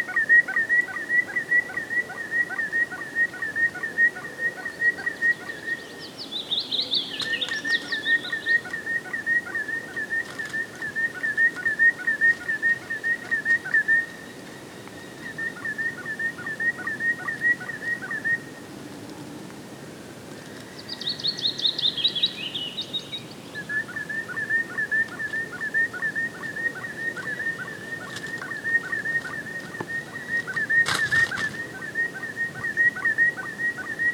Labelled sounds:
Common Greenshank (Tringa nebularia)
- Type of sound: song